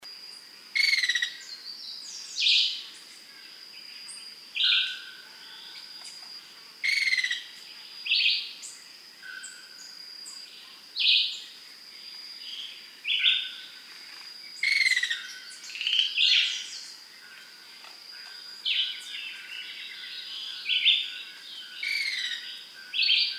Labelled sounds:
Eye-ringed Tody-Tyrant (Hemitriccus orbitatus)
- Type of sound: song
- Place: Serra da Cantareira, Guarulhos, Sao Paulo state, Brazil
- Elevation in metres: 950
- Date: 2000-10-21 07:50